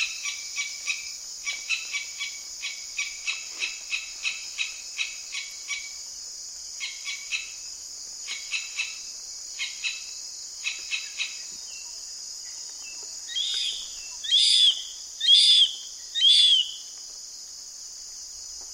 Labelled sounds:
Variable Goshawk (Accipiter hiogaster)